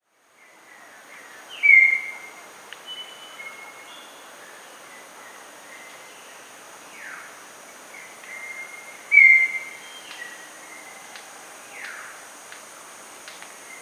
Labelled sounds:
Spotted Wood Kingfisher (Actenoides lindsayi)
- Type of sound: call
- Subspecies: lindsayi
- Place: Hospital Road, Subic Bay Freeport Zone, Bataan, Central Luzon, Philippines
- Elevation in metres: 160
- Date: 2024-03-29 10:56